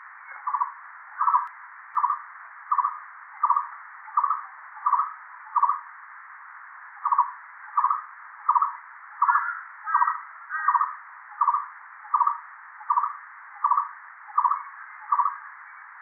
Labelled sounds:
Blue-throated Barbet (Psilopogon asiaticus)
- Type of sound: song
- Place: Tambon Ban Luang, Amphoe Chom Thong, Chang Wat Chiang Mai, Thailand
- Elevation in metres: 2400
- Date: 2017-01-24 11:00